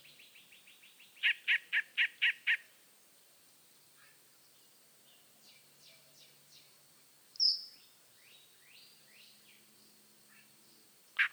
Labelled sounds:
Yellow-breasted Chat (Icteria virens)
- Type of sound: song